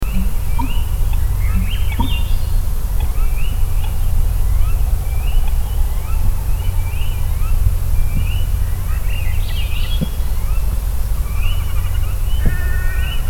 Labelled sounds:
American Bittern (Botaurus lentiginosus)
- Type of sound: call
- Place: Wood Buffalo (near Fort McMurray), Division No. 16, Alberta, Canada
- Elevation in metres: 260
- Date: 2013-06-21 23:00